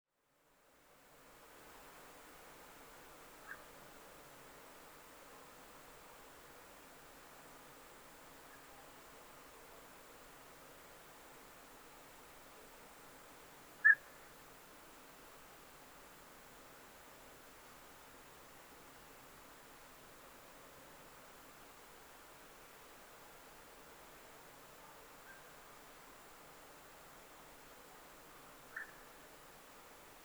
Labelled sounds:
Black-crowned Night Heron (Nycticorax nycticorax)
- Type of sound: nocturnal flight call
- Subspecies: nycticorax
- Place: Tianlin Community, Shanghai, China
- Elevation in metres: 10
- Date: 2022-05-16 01:00